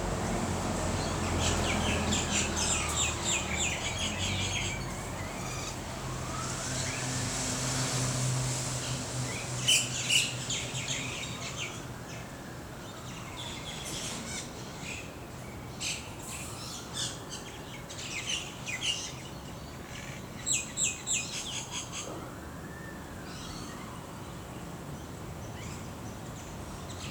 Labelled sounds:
Common Myna (Acridotheres tristis)